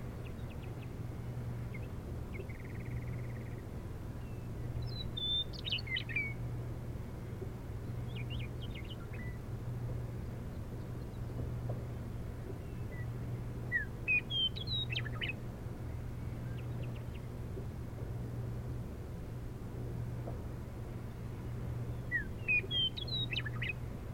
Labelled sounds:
Western Meadowlark (Sturnella neglecta)